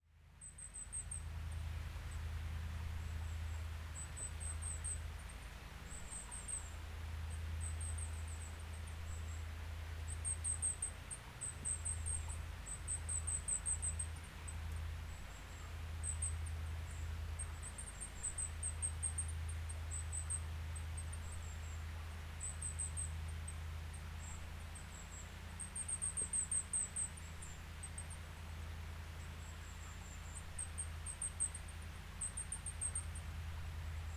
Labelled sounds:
Goldcrest (Regulus regulus)
- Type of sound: call
- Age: adult
- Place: Isle of Rum, Scotland, United Kingdom
- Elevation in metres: 10
- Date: 2021-12-31 11:25
- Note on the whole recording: Calls of feeding flock of 2 or 3 individuals